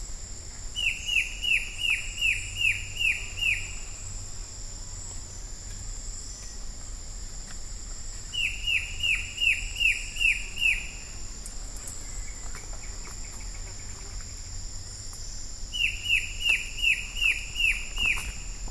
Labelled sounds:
Black-headed Antbird (Percnostola rufifrons)
- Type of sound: song
- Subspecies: rufifrons
- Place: Serra do Navio, AP, Brazil
- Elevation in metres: 170
- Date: 2014-03-01 09:30
- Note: ridgetop forest